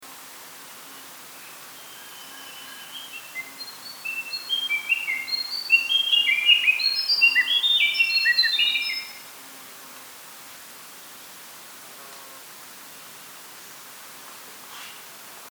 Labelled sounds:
White-browed Shortwing (Brachypteryx montana)
- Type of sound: song
- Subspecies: saturata
- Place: Mount Kerinci, West Sumatra, Sumatra, Indonesia
- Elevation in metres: 2200
- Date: 2016-07-03 14:27